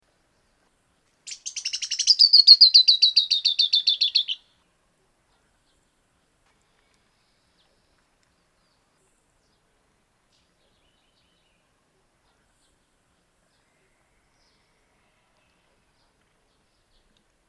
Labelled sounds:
Russet-mantled Softtail (Thripophaga berlepschi)
- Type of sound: song
- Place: Abra Barro Negro, Amazonas, Peru
- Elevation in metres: 3600
- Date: 2012-10-29 07:00
- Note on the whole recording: song in response to playback from a single bird independent of a flock, perched most of the way up in a tall bamboo stand mixed with temperate forest